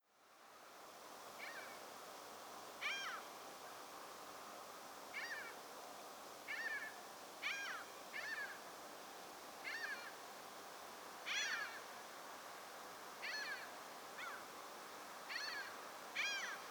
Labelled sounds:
Mediterranean Gull (Ichthyaetus melanocephalus)
- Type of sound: nocturnal flight call
- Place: Tarnos, Landes, Nouvelle-Aquitaine, France
- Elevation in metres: 40
- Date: 2024-03-21 00:55